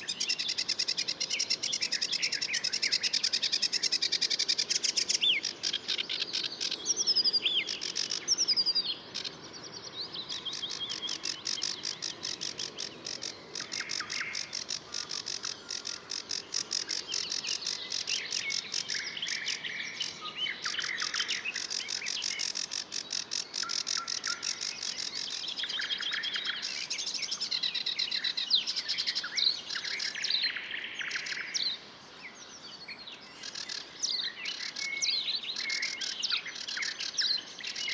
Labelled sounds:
Sedge Warbler (Acrocephalus schoenobaenus)
- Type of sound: song